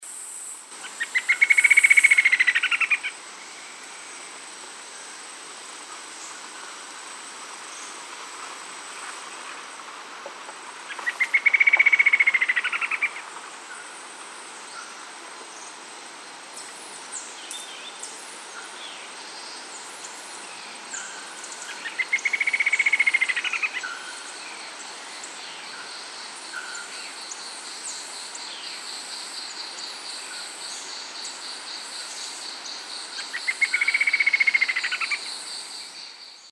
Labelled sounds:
Bahia Antwren (Herpsilochmus pileatus)
- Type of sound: song
- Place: Camamu, BA. Near Orojó, Brazil
- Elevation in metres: 50
- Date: 2001-11-04 08:56